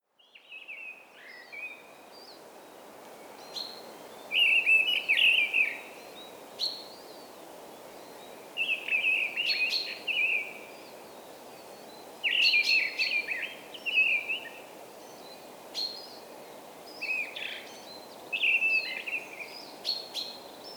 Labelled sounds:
Mistle Thrush (Turdus viscivorus)
- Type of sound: song
- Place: Sipoonkorpi, Sipoo, Uusimaa, Finland
- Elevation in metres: 50
- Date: 2020-04-17 06:30